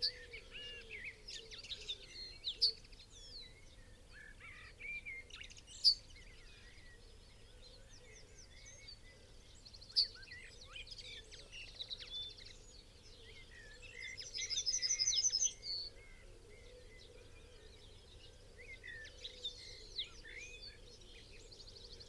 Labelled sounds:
Yellowhammer (Emberiza citrinella)
- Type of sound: song